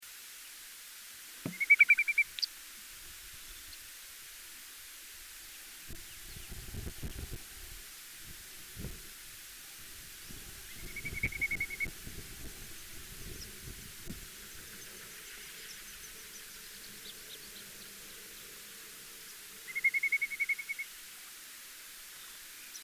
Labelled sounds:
Eurasian Whimbrel (Numenius phaeopus)
- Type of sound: call
- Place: Sokas, Latvia
- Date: 2010-05-03 8:00
- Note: call alarm in the flight